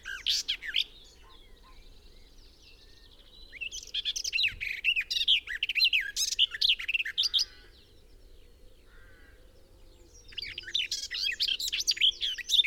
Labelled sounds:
Garden Warbler (Sylvia borin)
- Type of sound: song